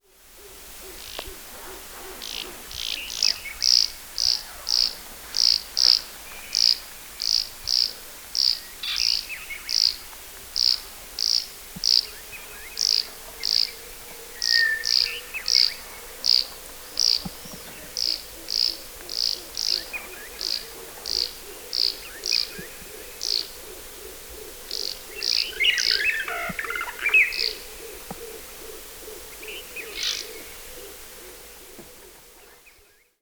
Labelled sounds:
White-tailed Shrike (Lanioturdus torquatus)
- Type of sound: call
- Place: Spitzkoppe, Namibia
- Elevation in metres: 1100
- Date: 2018-11-01 05:00
- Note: Presumed contact call given at dawn between a pair. A single standard song note is also given in recording